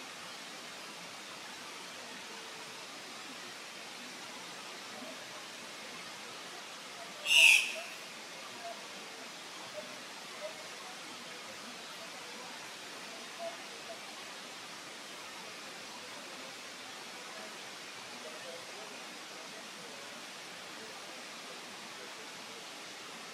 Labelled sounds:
Andean Cock-of-the-rock (Rupicola peruvianus)
- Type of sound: displaying at the lek